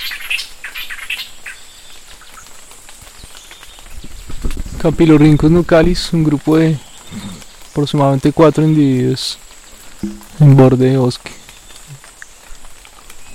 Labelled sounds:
Stripe-backed Wren (Campylorhynchus nuchalis)